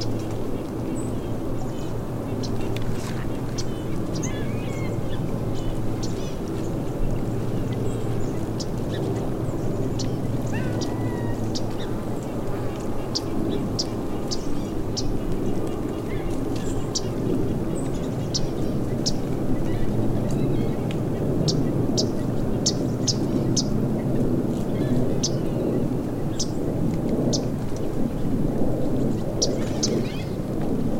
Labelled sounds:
Common Yellowthroat (Geothlypis trichas)